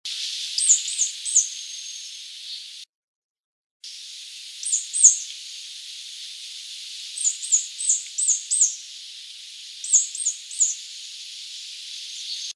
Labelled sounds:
White-chinned Sapphire (Chlorestes cyanus)
- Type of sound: song
- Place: Estação Veracel, Porto Seguro, Bahia, Brazil
- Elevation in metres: 80
- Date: 2004-09-13 00:00